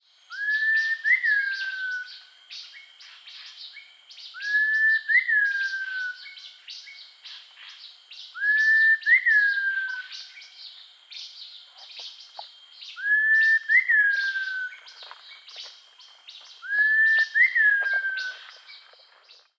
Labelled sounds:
Large Wren-Babbler (Turdinus macrodactylus)
- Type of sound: song
- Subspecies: macrodactylus
- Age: adult
- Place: Mersing (near Kahang), Johor, Malaysia
- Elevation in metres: 260
- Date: 2017-06-17 11:00